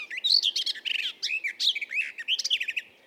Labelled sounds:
Garden Warbler (Sylvia borin)
- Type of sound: song
- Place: Chelmsford (near Stock), Essex, England, United Kingdom
- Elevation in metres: 60
- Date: 2017-04-29 07:00
- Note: The bird was in a small tree close to fields and a reservoir. Thanks for the help with the ID